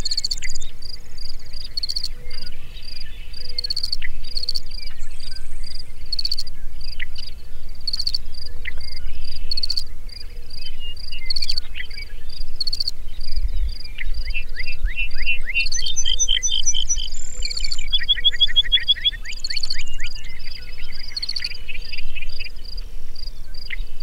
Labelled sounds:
Lark Bunting (Calamospiza melanocorys)
- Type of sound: song